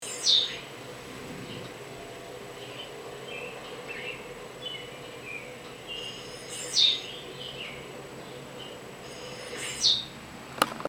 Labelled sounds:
Blue-black Grassquit (Volatinia jacarina)
- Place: Serra Caçador - Laurentino - Santa Catarina, Brazil
- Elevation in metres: 450
- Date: 2008-11-01 17:15